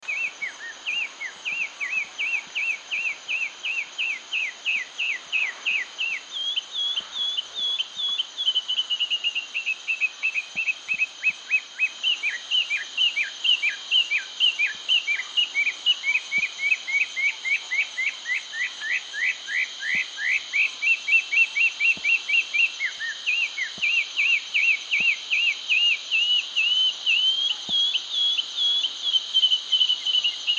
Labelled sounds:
Miombo Scrub Robin (Cercotrichas barbata)
- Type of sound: song
- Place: Malawi - Vwaza Marsh NP, north entrance, nr Rumphi, Northern Region, Malawi
- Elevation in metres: 1200
- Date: 2015-11-29 16:58